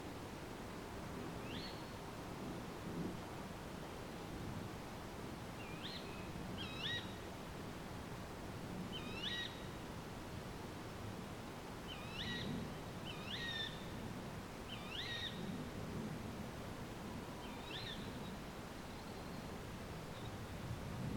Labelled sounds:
Tawny Owl (Strix aluco)
- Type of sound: call
- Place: Great Britain (near London), Greater London, England, United Kingdom
- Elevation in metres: 70
- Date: 2020-12-02 03:40